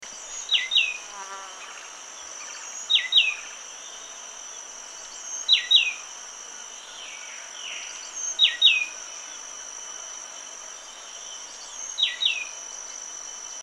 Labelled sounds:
White-breasted Wood Wren (Henicorhina leucosticta)
- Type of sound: call
- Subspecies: prostheleuca
- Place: south of Santa María Jacatepec, Oaxaca, Mexico
- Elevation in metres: 80
- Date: 2015-04-01 10:33